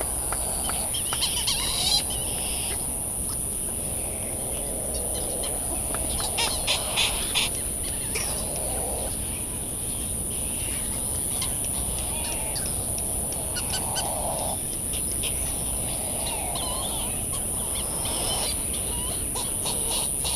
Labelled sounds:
Bonin Petrel (Pterodroma hypoleuca)